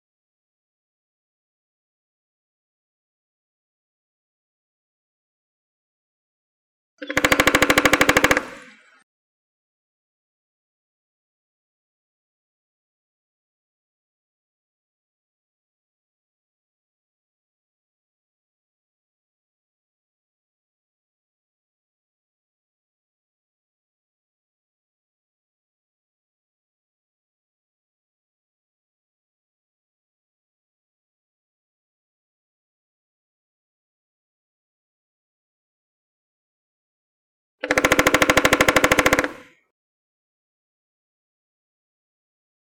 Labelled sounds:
Eurasian Three-toed Woodpecker (Picoides tridactylus)
- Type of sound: drumming